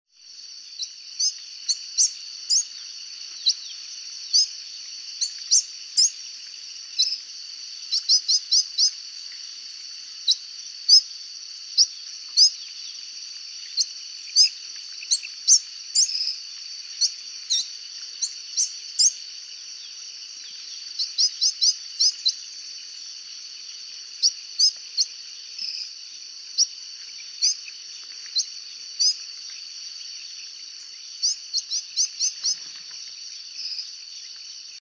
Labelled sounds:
Pin-tailed Whydah (Vidua macroura)
- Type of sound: song
- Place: Mutinondo Wilderness area, Northern Province, Zambia
- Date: 2017-12-13 09:00